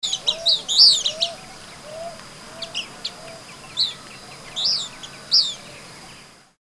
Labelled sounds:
Southern Scrub Flycatcher (Sublegatus modestus)
- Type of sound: canto
- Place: Sítio Pau Preto, Potengi-CE, Ceará, Brazil
- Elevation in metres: 560
- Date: 2017-06-03 06:05